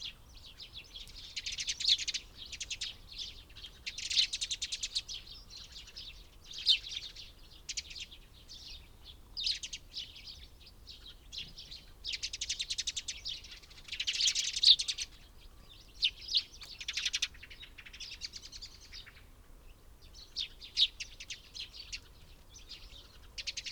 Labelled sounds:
Eurasian Tree Sparrow (Passer montanus)
- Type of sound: call